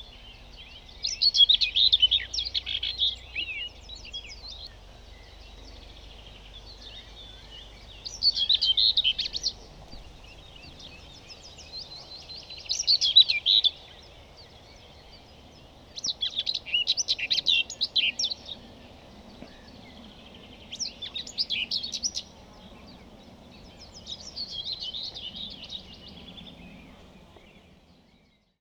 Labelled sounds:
Common Whitethroat (Curruca communis)
- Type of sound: song